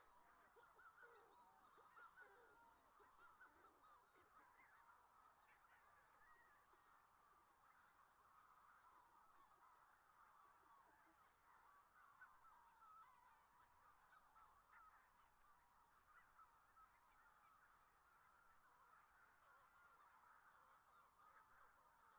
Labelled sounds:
Manx Shearwater (Puffinus puffinus)
- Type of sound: call
- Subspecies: puffinus
- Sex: female, male
- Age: adult
- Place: Isle of Rum, Scotland, United Kingdom
- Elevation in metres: 650
- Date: 2021-07-11 00:20
- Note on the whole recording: Calls of birds in the mountain top colony of Hallival on the Isle of Rum